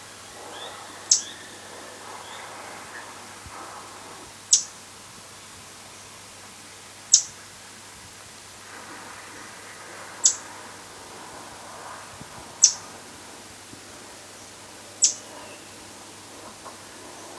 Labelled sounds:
Pygmy Cupwing (Pnoepyga pusilla)
- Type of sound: call